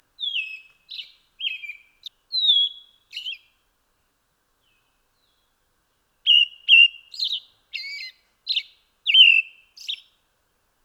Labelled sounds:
American Robin (Turdus migratorius)
- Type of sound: song
- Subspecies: phillipsi
- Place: Mx, Distrito Federal, Lomas de Bezares, Calle Colina, Mexico
- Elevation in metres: 2400
- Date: 2019-04-13 06:30